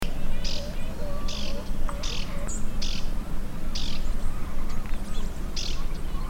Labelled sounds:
House Wren (Troglodytes aedon)
- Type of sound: call
- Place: Rocky Point Bird Observatory, Metchosin, Vancouver Island, BC, Canada
- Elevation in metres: 5
- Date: 2012-09-20 08:22